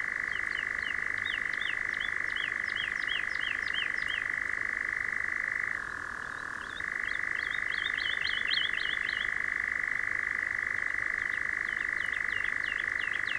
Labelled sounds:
European Nightjar (Caprimulgus europaeus)
- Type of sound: song